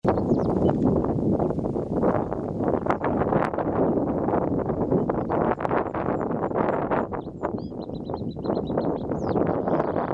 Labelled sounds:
Bluethroat (Luscinia svecica)
- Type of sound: song
- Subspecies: volgae
- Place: Toky, Pidvolochys'kyi district, Ternopil's'ka oblast, Ukraine
- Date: 2017-04-17 11:04